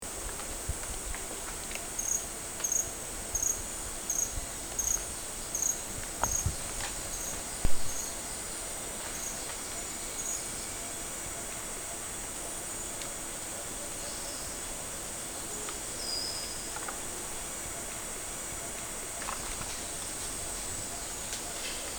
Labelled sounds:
Philippine Dwarf Kingfisher (Ceyx melanurus)
- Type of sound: call
- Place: Mindanao; Zamboanga Watershed, Japa, Philippines
- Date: 2009-12-12
- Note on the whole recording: Previously published on AVoCet as AV8091. Certainty: 100%. ID determined by: not specifically indicated; recordist normally sees birds recorded and indicates if any question. GPS: estimate. could be song